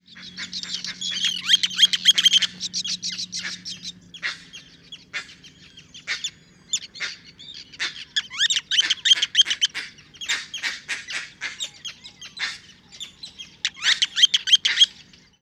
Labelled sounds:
Ruddy Turnstone (Arenaria interpres)
- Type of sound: alarm call
- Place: Lövöbådan, Västerbottens län, Sweden
- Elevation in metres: 0
- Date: 2019-07-25 20:00